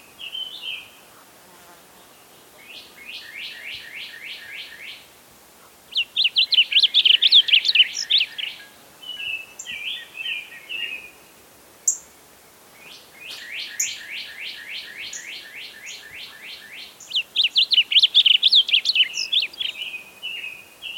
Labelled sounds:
Blue Grosbeak (Passerina caerulea)
- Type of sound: song